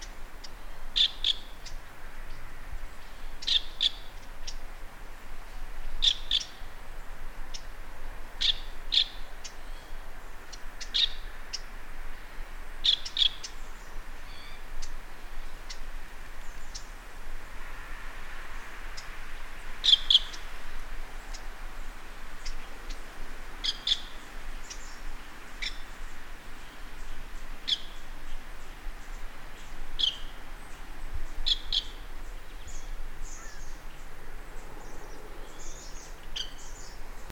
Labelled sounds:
Virginia Rail (Rallus limicola)
- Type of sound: call